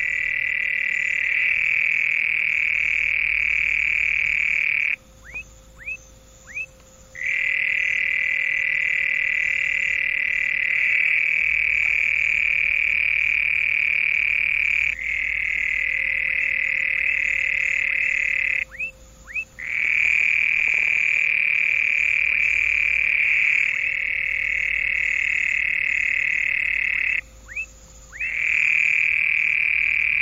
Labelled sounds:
Rhinella granulosa